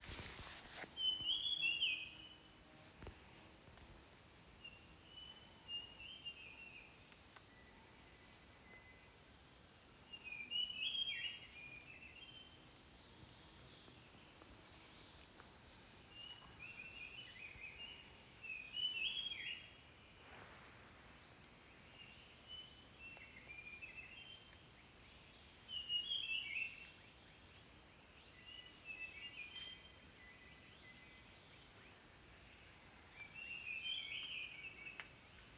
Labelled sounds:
Dusky Fulvetta (Schoeniparus brunneus)
- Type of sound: song
- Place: Ming Feng boardwalk trail at Jianfengling, Hainan Sheng, China
- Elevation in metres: 950
- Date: 2023-03-15 08:00